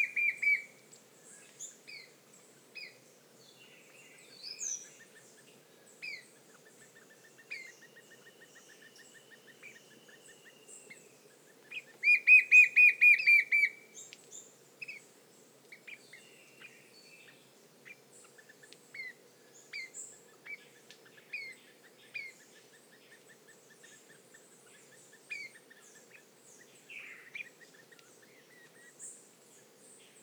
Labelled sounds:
White-shouldered Fire-eye (Pyriglena leucoptera)